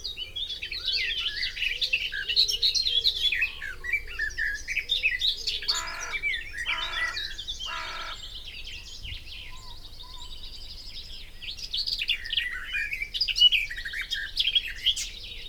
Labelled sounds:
Garden Warbler (Sylvia borin)
- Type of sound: song